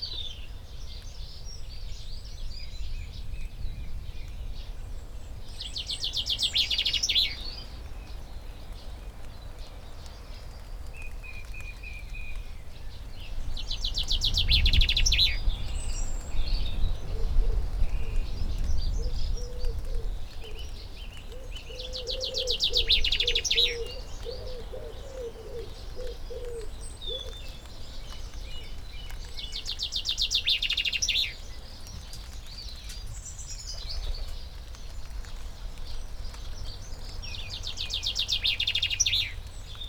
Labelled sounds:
Common Chaffinch (Fringilla coelebs)